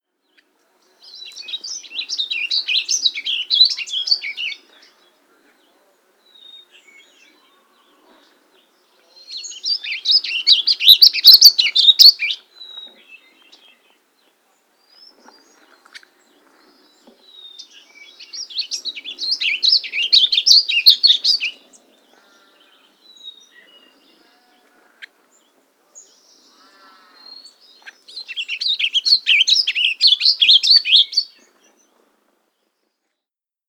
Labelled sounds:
Warbling Vireo (Vireo gilvus)
- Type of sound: song
- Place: El Chorro Regional Park, San Luis Obispo, CA, United States
- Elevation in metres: 100
- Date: 2014-04-12 10:11